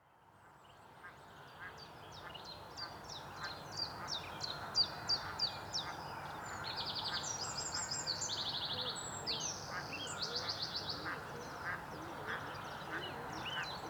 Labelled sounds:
Stock Dove (Columba oenas)
- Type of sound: song
- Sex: male
- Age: adult
- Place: Sundet, Faaborg-Midtfyn Municipality, Region of Southern Denmark, Denmark
- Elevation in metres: 10
- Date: 2022-03-24 09:00